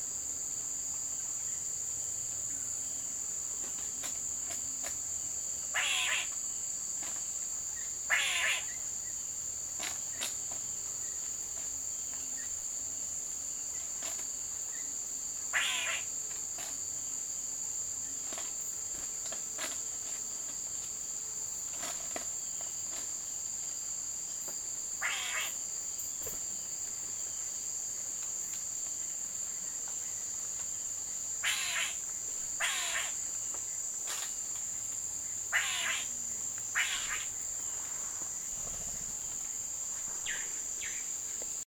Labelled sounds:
Solitary Cacique (Cacicus solitarius)
- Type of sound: call